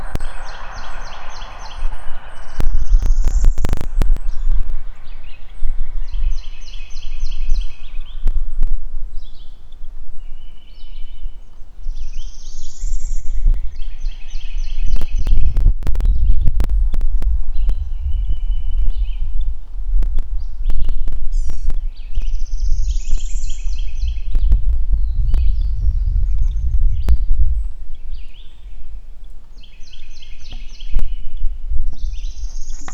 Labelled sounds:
Purple Finch (Haemorhous purpureus)
- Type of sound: call, dry "pit"
- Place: 1 (near Mooringsport), Caddo Parish, Louisiana, United States
- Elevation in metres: 60
- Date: 2015-04-10 15:05